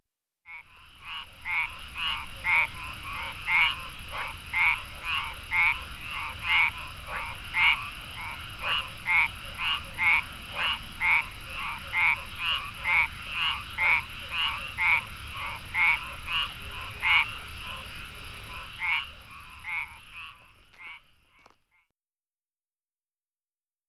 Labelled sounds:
Mediterranean Tree Frog (Hyla meridionalis)
- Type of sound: advertisement call
- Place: Arrondissement d'Arles (near Arles), Bouches-du-Rhone, Provence-Alpes-Côte d'Azur, France
- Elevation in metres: 0
- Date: 2001-06-25 21:30